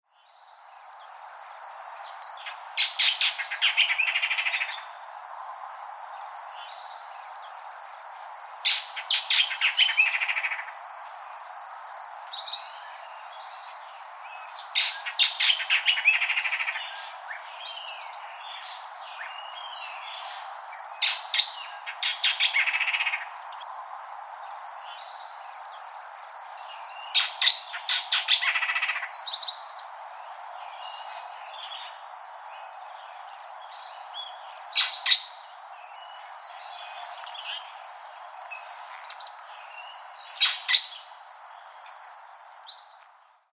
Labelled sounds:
Black-headed Saltator (Saltator atriceps)
- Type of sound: song
- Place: Amatlán de los Reyes, Mexico
- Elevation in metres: 750
- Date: 2016-03-02 09:00